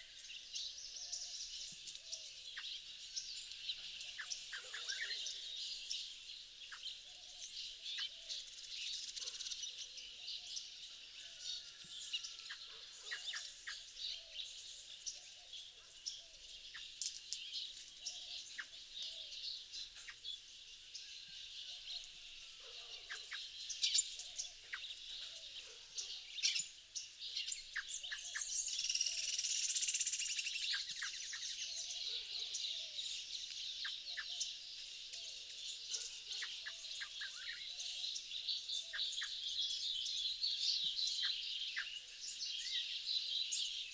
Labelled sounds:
Rufous-backed Thrush (Turdus rufopalliatus)
- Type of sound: alarm call